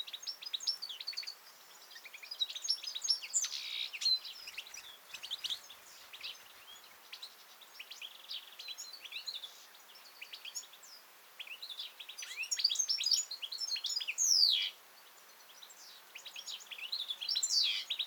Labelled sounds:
European Goldfinch (Carduelis carduelis)